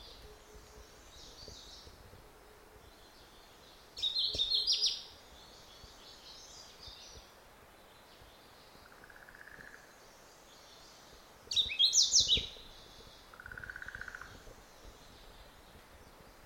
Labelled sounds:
Martens's Warbler (Phylloscopus omeiensis)
- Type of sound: song